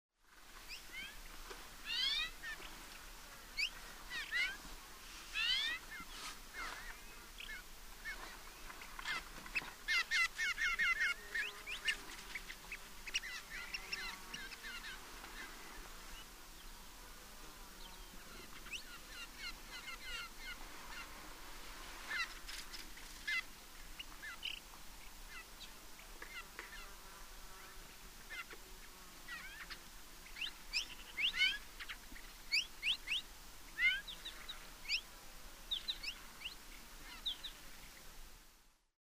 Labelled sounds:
Mongolian Finch (Bucanetes mongolicus)
- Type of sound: call
- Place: Sogety Valley, Kazakhstan
- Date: 2023-05-19 17:00